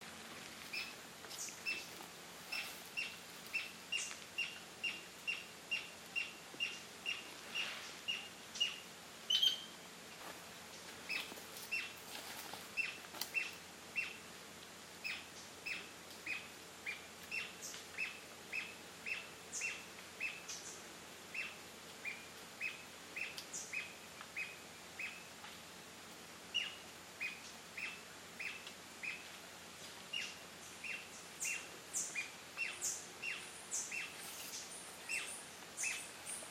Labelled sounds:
Blue-necked Jacamar (Galbula cyanicollis)
- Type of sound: call
- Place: Sinop, Cascalheiras - Mato Grosso, Brazil
- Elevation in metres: 340
- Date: 2023-02-18 9:55